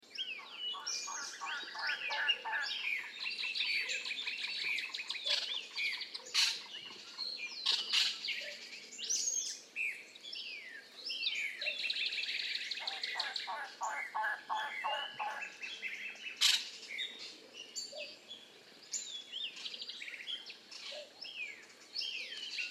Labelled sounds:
Yellow-billed Cuckoo (Coccyzus americanus)
- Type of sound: call
- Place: Arroyo Uvalama, Álamos, Sonora, Mexico
- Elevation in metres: 400
- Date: 2019-07-27 05:30
- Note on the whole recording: calls at start, 3:05, 4:27, 7:52, 8:05, and 8:17, from an unknown number of birds; interval shortened at 5:28 by about three minutes; a.k.a. C. a. occidentalis